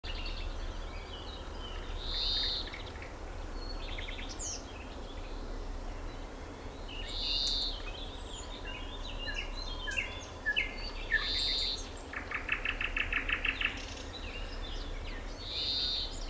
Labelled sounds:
European Greenfinch (Chloris chloris)
- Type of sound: call, song, call-song
- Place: Viktoriya, gorod Cheboksary, Chuvashia, Russian Federation
- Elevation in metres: 120
- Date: 2018-05-08 06:00